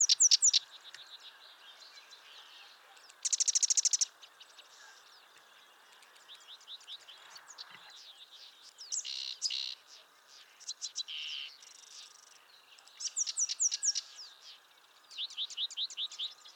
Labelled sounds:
Grass Wren (Cistothorus platensis)
- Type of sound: song
- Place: Parque Estatal Sierra Morelos, Toluca de Lerdo, Toluca, Estado de México, Mexico
- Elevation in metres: 2700
- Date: 2021-08-19 08:00